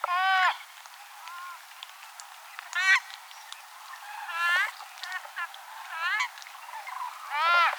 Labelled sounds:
Western Swamphen (Porphyrio porphyrio)
- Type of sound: alarm call
- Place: Vauvert, Gard, Occitanie, France
- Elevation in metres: 0
- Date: 2017-03-05 07:00